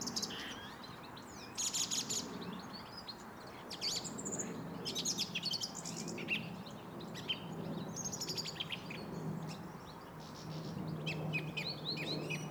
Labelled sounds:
Song Thrush (Turdus philomelos)